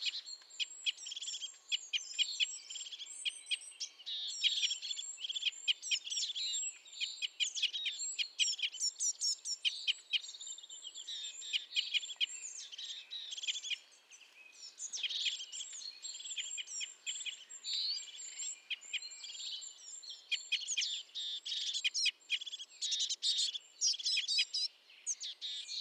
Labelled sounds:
Red Crossbill (Loxia curvirostra)